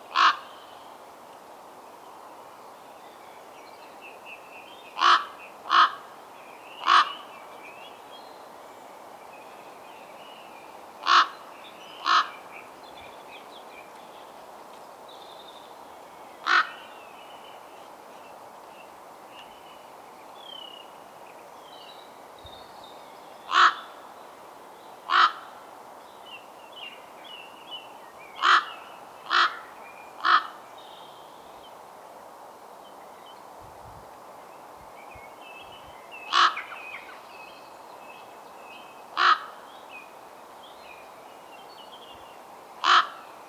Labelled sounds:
Northern Raven (Corvus corax)